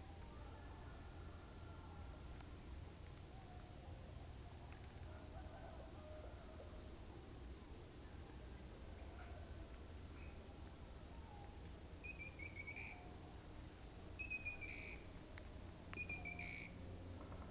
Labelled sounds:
'Maranhao-Piaui' Pygmy Tyrant (Myiornis sp)